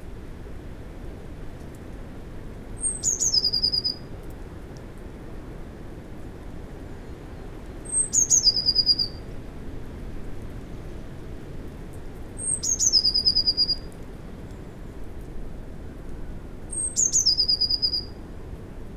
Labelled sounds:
Eurasian Blue Tit (Cyanistes caeruleus)
- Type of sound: song